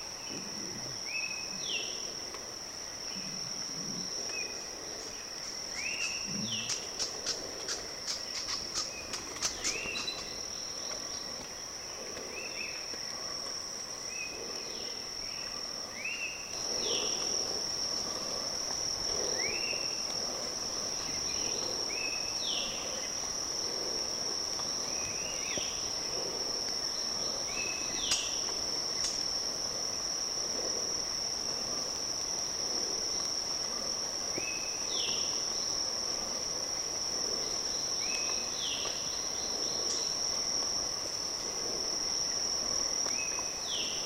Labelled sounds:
Narrow-tailed Starling (Poeoptera lugubris)
- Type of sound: call